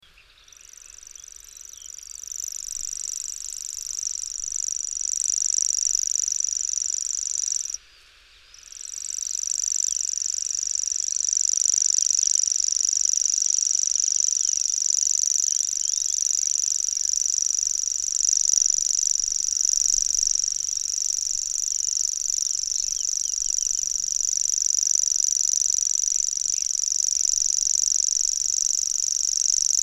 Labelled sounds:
Common Grasshopper Warbler (Locustella naevia)
- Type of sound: song
- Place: Valleys village (wieś Kotliny), Poland
- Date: 2012-05-22 9:00